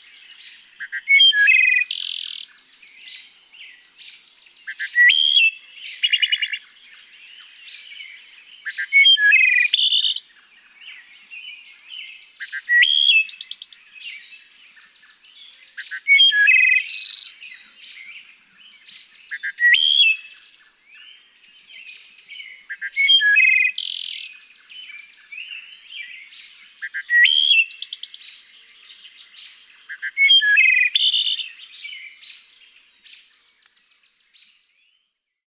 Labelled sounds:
Wood Thrush (Hylocichla mustelina)
- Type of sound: dawn song